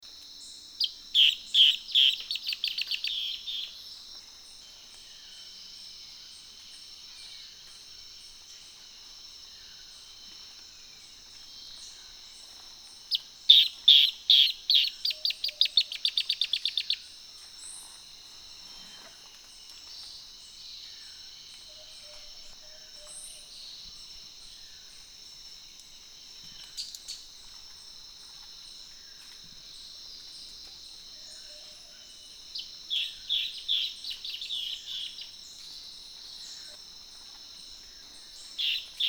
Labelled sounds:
Striated Antbird (Drymophila devillei)
- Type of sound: song
- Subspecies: devillei
- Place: El Para, east of Archidona, Napo, Ecuador
- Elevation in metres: 750
- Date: 2011-01-24 09:00
- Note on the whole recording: natural song; female duetting with the male faintly audible during a few of the strophes (i.e., the first one in the cut). Female song also at 33s